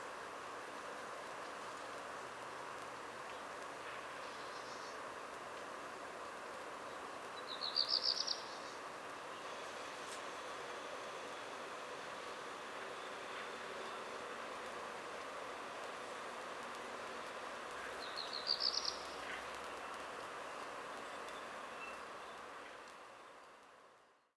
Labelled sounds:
Black Redstart (Phoenicurus ochruros)
- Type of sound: song